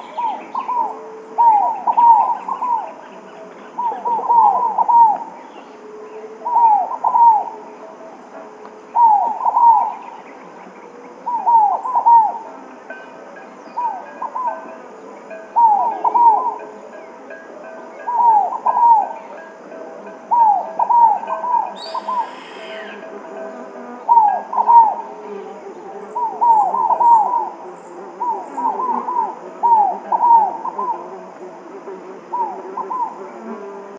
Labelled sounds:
Scaled Dove (Columbina squammata)
- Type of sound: canto